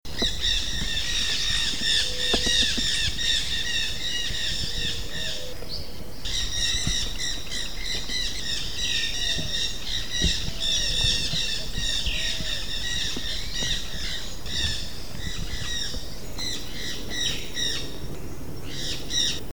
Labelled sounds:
Golden-capped Parakeet (Aratinga auricapillus)
- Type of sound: call
- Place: Fazenda Colorado, Londrina - PR, Brazil
- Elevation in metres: 600
- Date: 2010-04-22 9:40